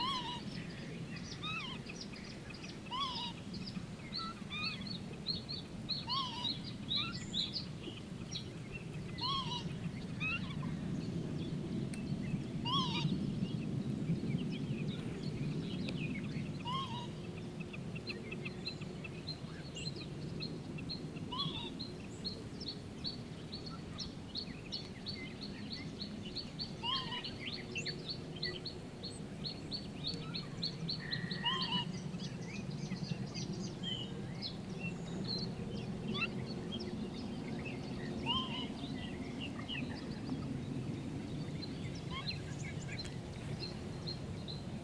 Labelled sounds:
Northern Lapwing (Vanellus vanellus)
- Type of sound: call